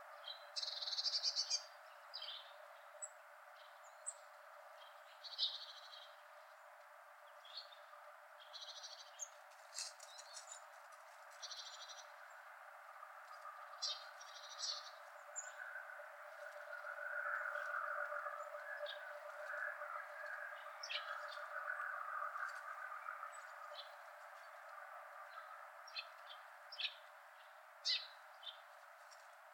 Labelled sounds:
Carrion Crow (Corvus corone)
- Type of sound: call